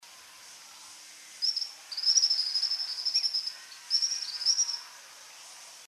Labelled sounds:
Tropical Kingbird (Tyrannus melancholicus)
- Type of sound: duet
- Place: Igarapé Santa Rosa, Santa Rosa do Purus, Acre, Brazil
- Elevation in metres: 200
- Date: 2008-08-07 17:46
- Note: DCB 630-8b